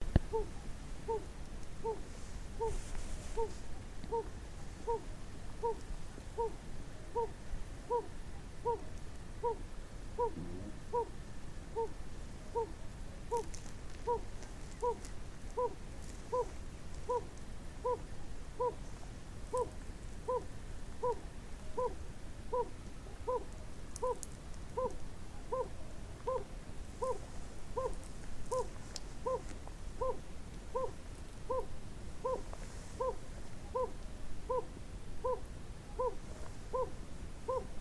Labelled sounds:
Pallid Scops Owl (Otus brucei)
- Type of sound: call
- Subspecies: brucei
- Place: Balkhash District, Almaty Province, Kazakhstan
- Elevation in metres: 360
- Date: 2013-05-20 04:00
- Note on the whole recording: A bird starting to call around 4 am